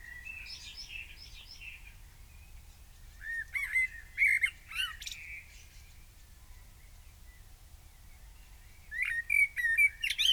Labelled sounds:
Common Blackbird (Turdus merula)
- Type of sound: song